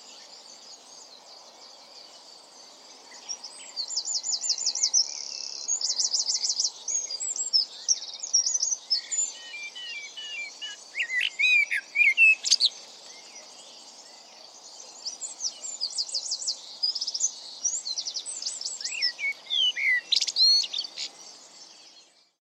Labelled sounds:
Common Blackbird (Turdus merula)
- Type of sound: song